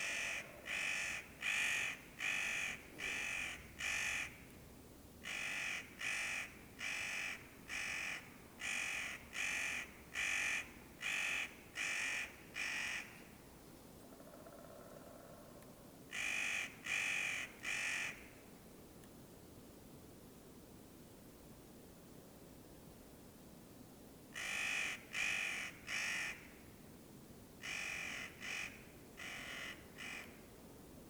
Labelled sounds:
Spotted Nutcracker (Nucifraga caryocatactes)
- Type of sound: call